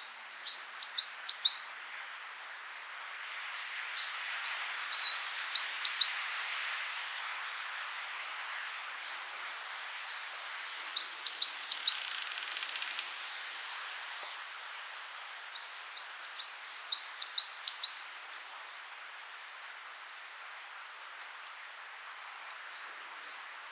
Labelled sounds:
Coal Tit (Periparus ater)